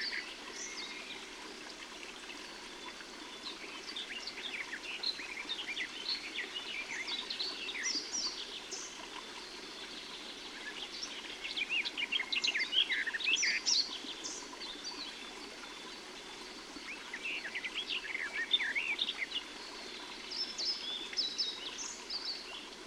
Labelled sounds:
Garden Warbler (Sylvia borin)
- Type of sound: song